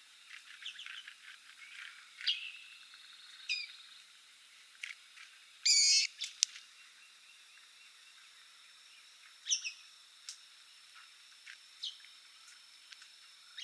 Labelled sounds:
Blue-grey Gnatcatcher (Polioptila caerulea)